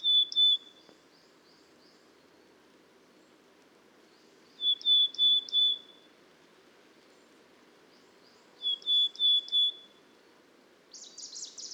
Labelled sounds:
Caspian Tit (Poecile hyrcanus)
- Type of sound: song